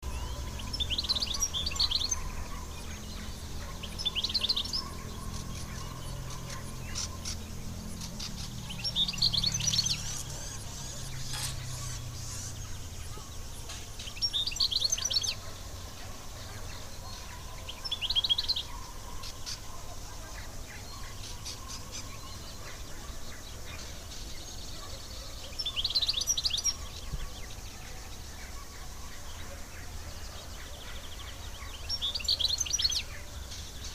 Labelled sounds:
European Goldfinch (Carduelis carduelis)
- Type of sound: song, short song
- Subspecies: niediecki
- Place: Ayvalık, Turkey
- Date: 2008-06-19 09:00